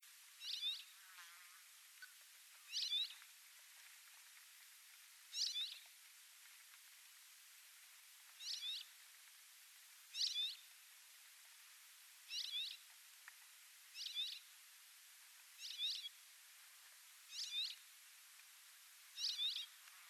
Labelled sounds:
Rock Sparrow (Petronia petronia)
- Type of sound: call
- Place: Tehran Province, Iran
- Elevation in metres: 2000
- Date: 2019-04-21 13:00